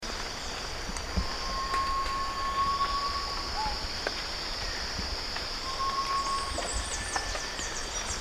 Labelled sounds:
White-throated Tinamou (Tinamus guttatus)
- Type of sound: song
- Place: Pacajá, Pacajá, Pará, Brazil
- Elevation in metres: 110
- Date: 2015-01-28 08:00